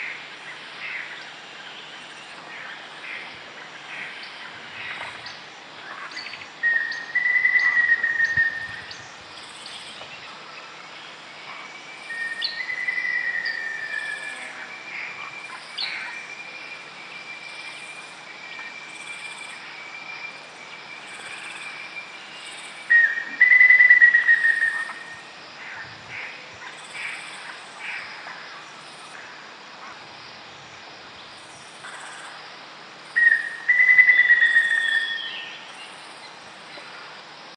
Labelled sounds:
Black-faced Antthrush (Formicarius analis)
- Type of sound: song